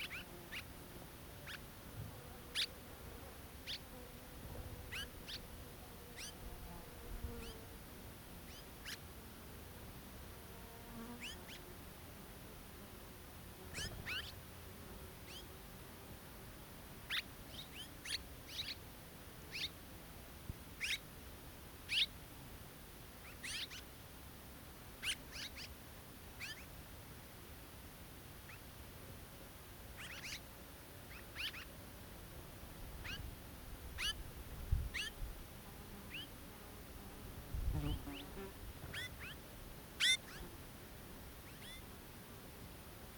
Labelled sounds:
Red-rumped Swallow (Cecropis daurica)
- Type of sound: call